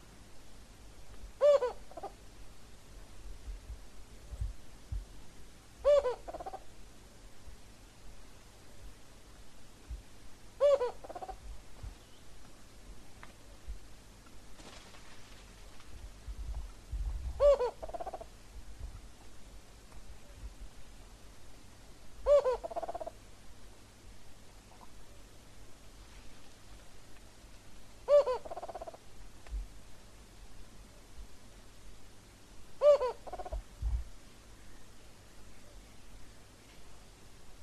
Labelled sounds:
Jocotoco Antpitta (Grallaria ridgelyi)